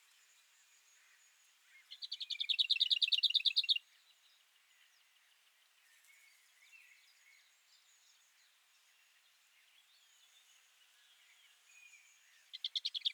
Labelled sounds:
Lesser Whitethroat (Curruca curruca)
- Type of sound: song